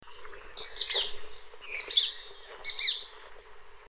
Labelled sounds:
Shikra (Accipiter badius)
- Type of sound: call
- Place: Netravali WLS, India
- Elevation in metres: 380
- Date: 2014-11-23 08:30